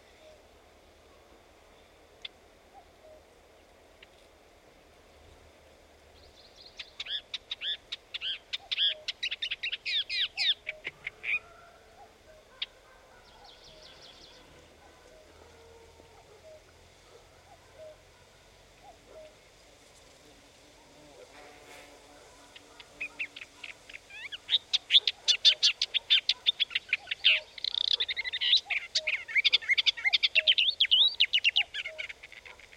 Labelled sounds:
Thick-billed Warbler (Arundinax aedon)
- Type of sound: song